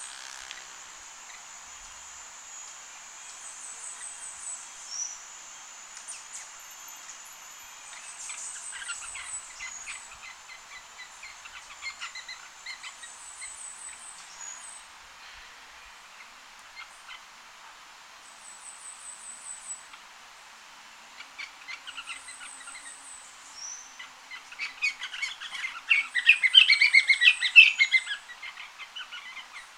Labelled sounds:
Panamanian Flycatcher (Myiarchus panamensis)
- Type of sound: call